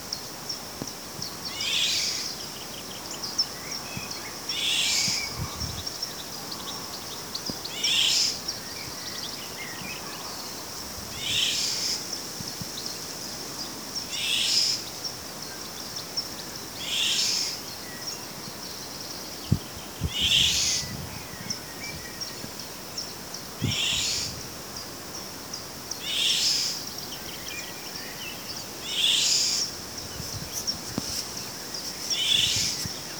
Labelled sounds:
Eurasian Golden Oriole (Oriolus oriolus)
- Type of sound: call
- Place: Arrondissement de Verdun (near Thierville-sur-Meuse), Meuse, Grand Est, France
- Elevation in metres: 190
- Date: 2023-06-23 17:00